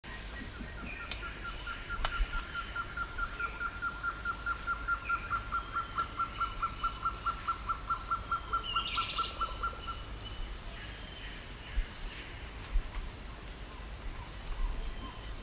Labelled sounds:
Blue-crowned Trogon (Trogon curucui)
- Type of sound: song
- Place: Centro de Investigación y Conservación de Río Los Amigos (CICRA), Peru
- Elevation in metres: 260
- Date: 2018-08-18 08:00